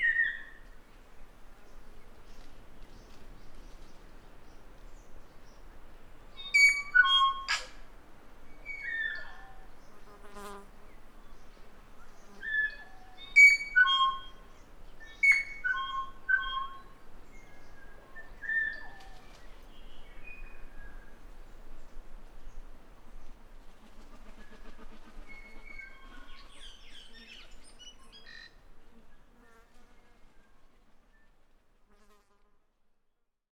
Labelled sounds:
New Zealand Kaka (Nestor meridionalis)
- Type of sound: call